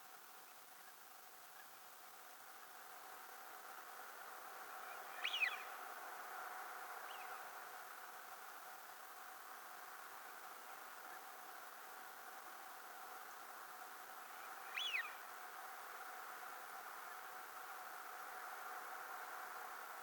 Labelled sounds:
Eurasian Wigeon (Mareca penelope)
- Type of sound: call